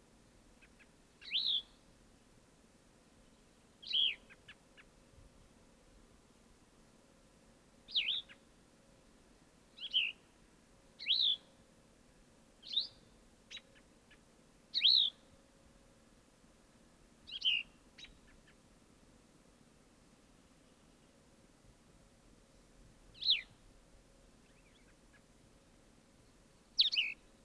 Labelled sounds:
Cassin's Vireo (Vireo cassinii)
- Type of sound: song